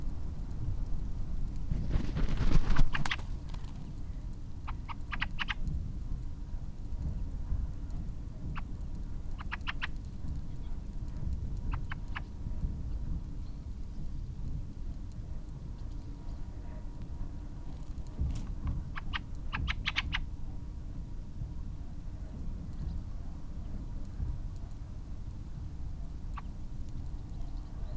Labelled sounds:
Fieldfare (Turdus pilaris)
- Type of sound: call, flight call
- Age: adult
- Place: Ryedale District (near West Lutton), North Yorkshire, England, United Kingdom
- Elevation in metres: 130
- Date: 2023-01-01 08:49
- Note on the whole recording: Fieldfare call ... unattended time edited extended recording ... background noise